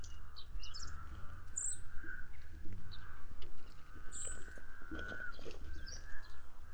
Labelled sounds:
Eyebrowed Thrush (Turdus obscurus)
- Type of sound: call
- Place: Lamaiin Hiid, Saixan-Ovoo, Dundgovi, Mongolia
- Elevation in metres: 1300
- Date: 2023-05-26 15:00